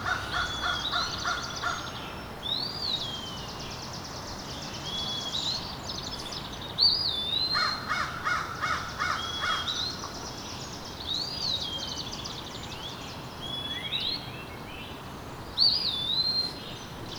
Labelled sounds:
Eastern Wood Pewee (Contopus virens)
- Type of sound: song